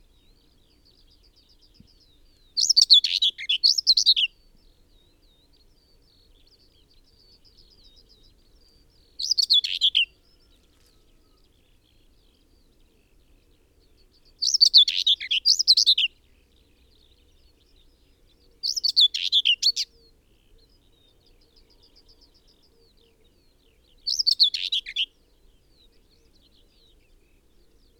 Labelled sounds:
Common Whitethroat (Curruca communis)
- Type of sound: song
- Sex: male
- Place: Ryedale District (near Helperthorpe), North Yorkshire, England, United Kingdom
- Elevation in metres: 80
- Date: 2014-05-07 06:11